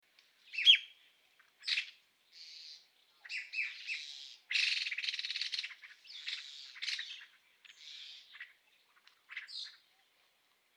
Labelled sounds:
Masked Laughingthrush (Pterorhinus perspicillatus)
- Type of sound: alarm call, call
- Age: adult
- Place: 华东疗养院, Wu Xi Shi, Jiang Su Sheng, China
- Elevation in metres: 30
- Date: 2023-06-02 08:43